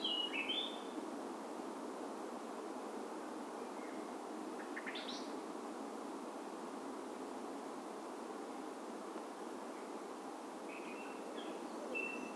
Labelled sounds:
Eurasian Blackcap (Sylvia atricapilla)
- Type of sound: song